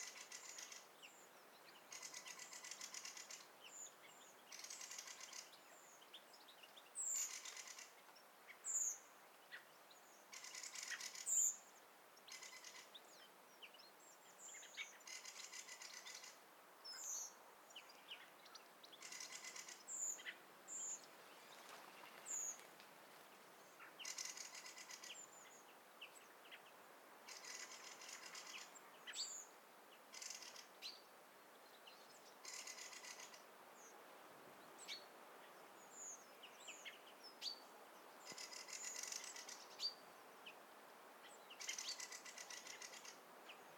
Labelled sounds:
Mistle Thrush (Turdus viscivorus)